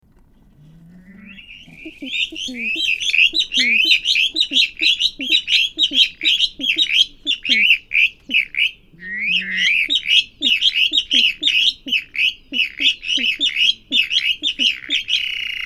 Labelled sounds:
Plumbeous Rail (Pardirallus sanguinolentus)
- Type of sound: duet, song
- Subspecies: tschudii
- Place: Huacarpay lake and wetlands - Cusco, Peru
- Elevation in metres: 3080
- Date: 2011-03-21 09:00